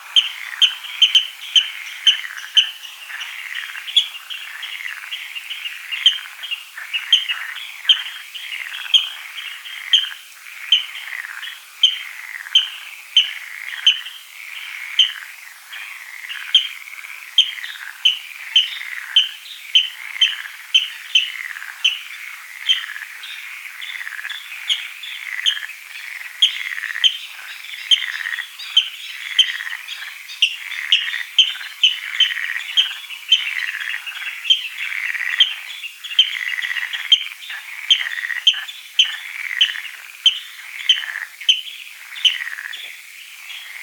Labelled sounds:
Water Rail (Rallus aquaticus)
- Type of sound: song
- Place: Saint-Nazaire-de-Pézan, Hérault, Occitanie, France
- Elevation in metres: 0
- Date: 2017-05-03 22:00